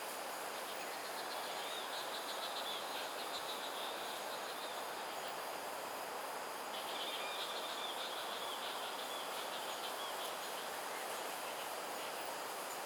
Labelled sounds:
Tropical Shearwater (Puffinus bailloni)
- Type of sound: call
- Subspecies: gunax
- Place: Imapul, Vanuatu
- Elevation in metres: 240
- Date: 2021-01-07 19:35